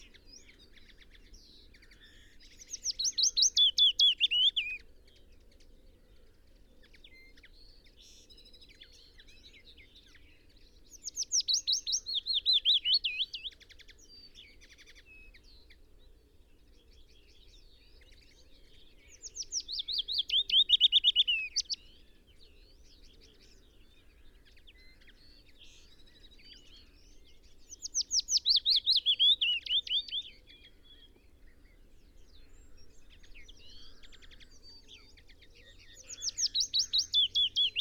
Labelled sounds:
Willow Warbler (Phylloscopus trochilus)
- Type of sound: song
- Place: Ryedale District (near Helperthorpe), North Yorkshire, England, United Kingdom
- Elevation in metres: 80
- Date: 2016-05-10 05:38